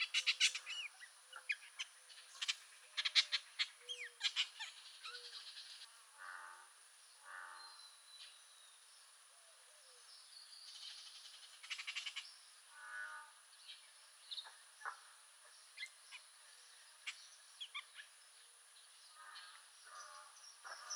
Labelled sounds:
Bullock's Oriole (Icterus bullockii)
- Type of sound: subsong